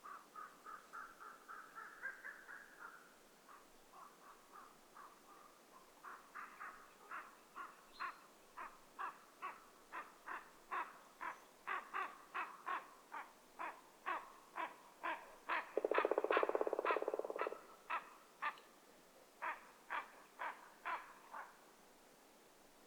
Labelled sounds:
Northern Raven (Corvus corax)
- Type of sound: flight call
- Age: adult
- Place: Smolnik, Bieszczady Mountains, Poland
- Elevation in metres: 550
- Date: 2020-03-15 7:10
- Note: & Black Woodpecker - drumming